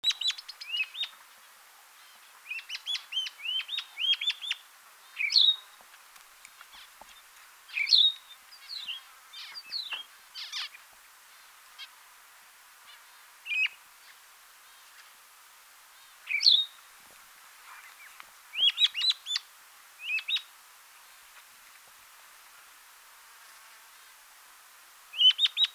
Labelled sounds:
Chestnut-crowned Babbler (Pomatostomus ruficeps)
- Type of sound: call, song
- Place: Strezlecki Track, nr Hawker, Flinders Ranges, South Australia, Australia
- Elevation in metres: 280
- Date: 2014-10-25 18:21